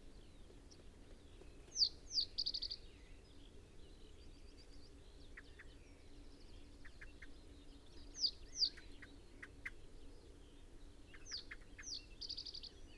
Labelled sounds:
Common Reed Bunting (Emberiza schoeniclus)
- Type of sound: song